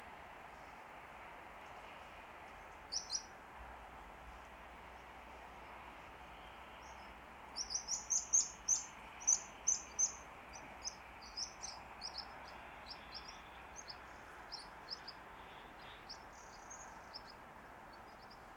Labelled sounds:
Meadow Pipit (Anthus pratensis)
- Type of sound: flight call
- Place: Jarrow, County Durham, Great Britain, United Kingdom
- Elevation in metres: 30
- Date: 2020-09-04 06:50